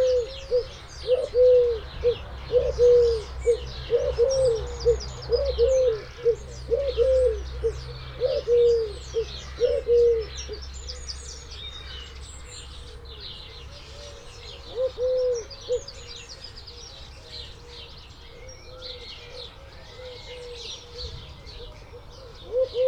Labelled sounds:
Eurasian Collared Dove (Streptopelia decaocto)